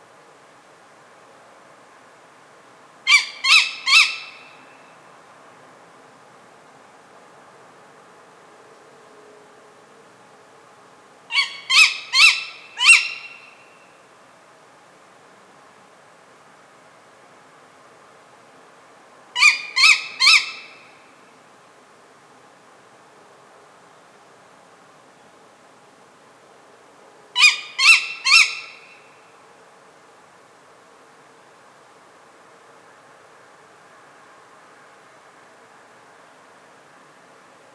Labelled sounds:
Tawny Owl (Strix aluco)